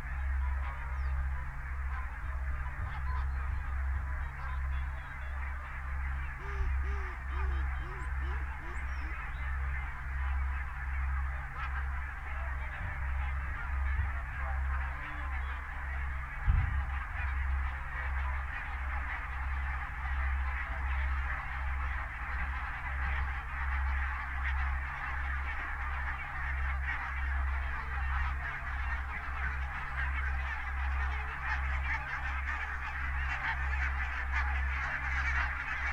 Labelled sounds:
Barnacle Goose (Branta leucopsis)